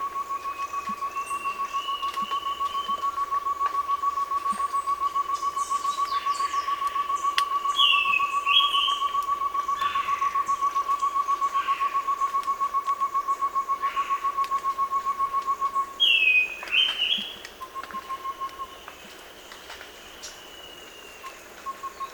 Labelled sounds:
Short-tailed Antthrush (Chamaeza campanisona)
- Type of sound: song